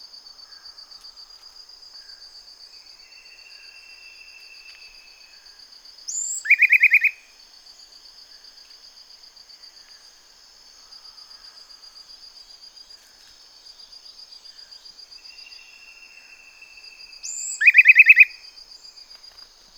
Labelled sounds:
White-breasted Wood Wren (Henicorhina leucosticta)
- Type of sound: song